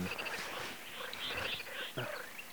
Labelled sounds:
Baillon's Crake (Zapornia pusilla)
- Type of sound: call
- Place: Arles, Bouches-du-Rhône, Provence-Alpes-Côte d'Azur, France
- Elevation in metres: 0
- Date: 2020-06-02 02:30